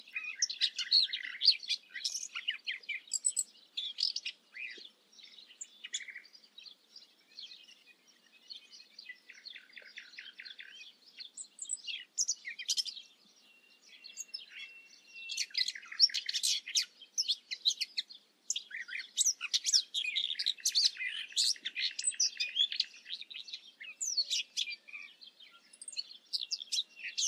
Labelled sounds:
Common Whitethroat (Curruca communis)
- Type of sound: call, song
- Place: Oder-Spree (near Tauche), Brandenburg, Germany
- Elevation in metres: 70
- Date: 2020-05-09 06:15